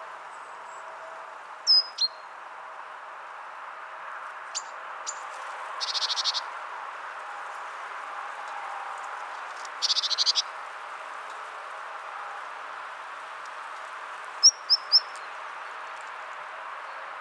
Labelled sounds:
Great Tit (Parus major)
- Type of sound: call